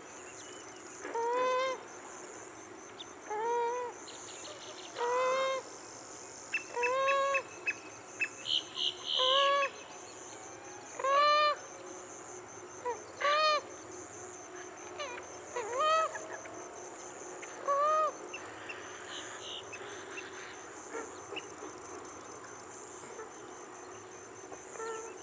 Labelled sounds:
Common Gallinule (Gallinula galeata)
- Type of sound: call